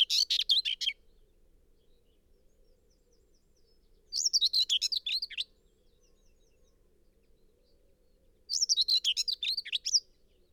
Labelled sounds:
Common Whitethroat (Curruca communis)
- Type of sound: song